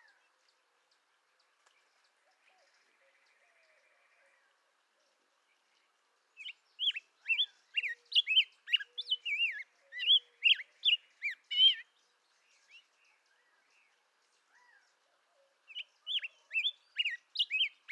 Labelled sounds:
Black-headed Grosbeak (Pheucticus melanocephalus)
- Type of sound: song